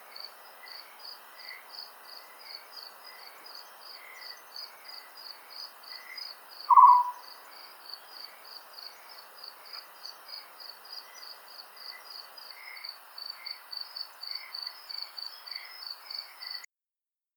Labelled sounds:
African Scops Owl (Otus senegalensis)
- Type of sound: song